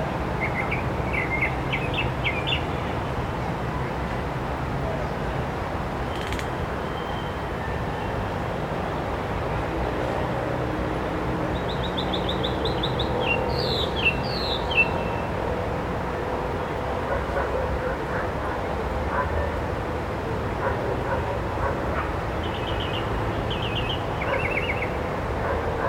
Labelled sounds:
Northern Mockingbird (Mimus polyglottos)
- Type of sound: song